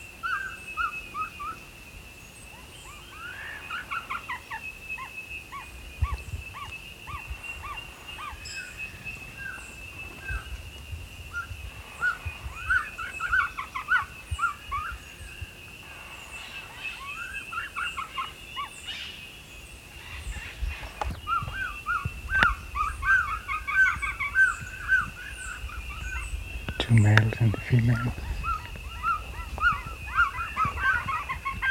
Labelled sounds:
Masked Trogon (Trogon personatus)
- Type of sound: females